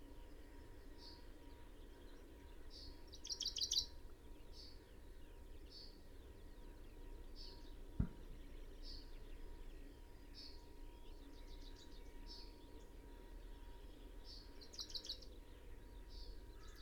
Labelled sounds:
Common Chaffinch (Fringilla coelebs)
- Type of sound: song